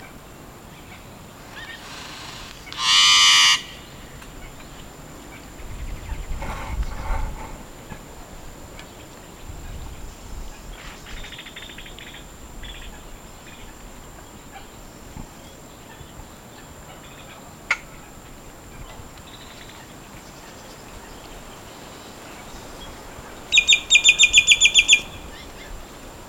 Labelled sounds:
Great-tailed Grackle (Quiscalus mexicanus)
- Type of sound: call, song
- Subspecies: nelsoni
- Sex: female
- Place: Mather Lake, Sacramento County, California, United States
- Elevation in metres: 40
- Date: 2016-07-03 08:00